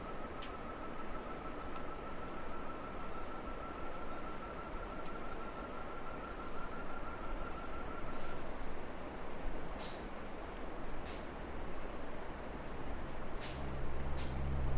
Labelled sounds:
Barred Antthrush (Chamaeza mollissima)
- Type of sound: song